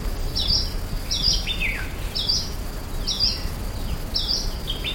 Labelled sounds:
Hume's Leaf Warbler (Phylloscopus humei)
- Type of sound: call
- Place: Hong Kong, China
- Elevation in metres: 200
- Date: 2020-11-08 13:00